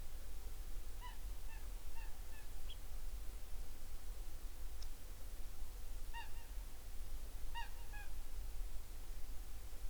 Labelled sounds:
Eurasian Coot (Fulica atra)
- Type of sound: nocturnal flight call
- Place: Kristinelund, Mörbylånga Municipality, Kalmar län, Sweden
- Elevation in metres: 20
- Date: 2022-05-18 22:57